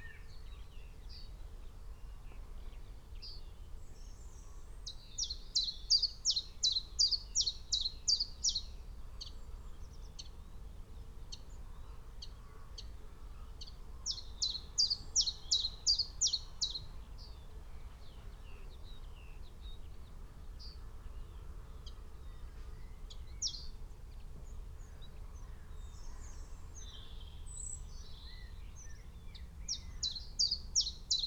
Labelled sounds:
Common Chiffchaff (Phylloscopus collybita)